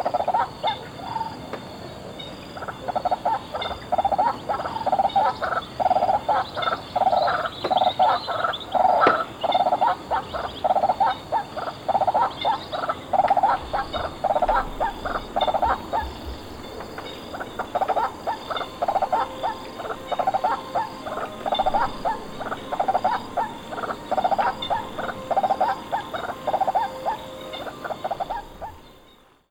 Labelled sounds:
White-breasted Waterhen (Amaurornis phoenicurus)
- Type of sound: song